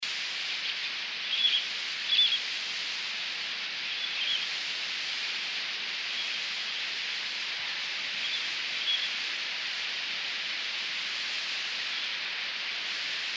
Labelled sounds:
Brown-backed Parrotlet (Touit melanonotus)